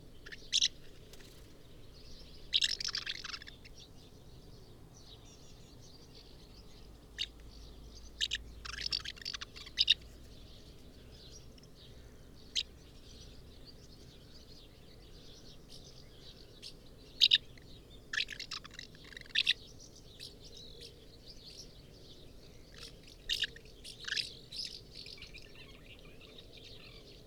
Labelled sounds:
Common House Martin (Delichon urbicum)
- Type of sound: call, flight call
- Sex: female, male
- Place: Ryedale District (near Helperthorpe), North Yorkshire, England, United Kingdom
- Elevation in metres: 80
- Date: 2014-07-28 06:05
- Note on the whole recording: House martin calls ... not filtered ... parabolic ... recorded close to nest